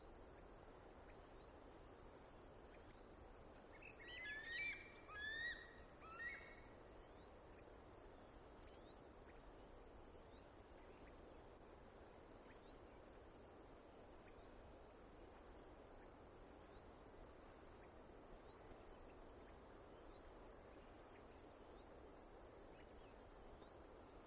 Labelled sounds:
Bald Eagle (Haliaeetus leucocephalus)
- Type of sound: call
- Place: Walker Lake Swan Island, Alaska, United States
- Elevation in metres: 218
- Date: 2014-06-16